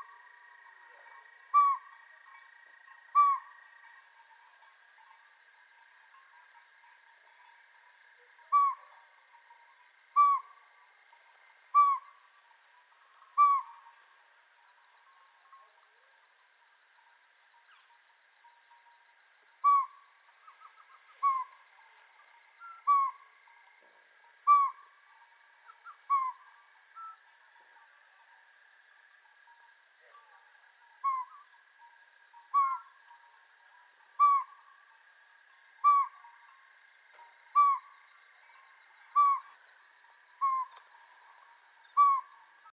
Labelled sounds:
Baja Pygmy Owl (Glaucidium hoskinsii)
- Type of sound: call